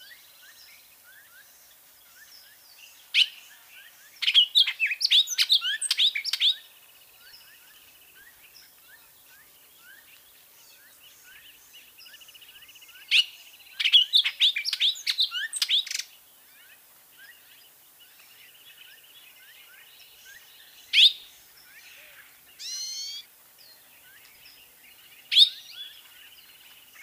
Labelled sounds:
Hooded Oriole (Icterus cucullatus)